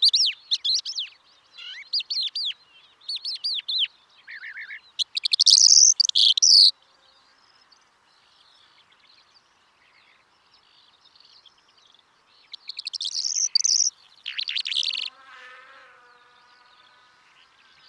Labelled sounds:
Calandra Lark (Melanocorypha calandra)
- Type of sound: song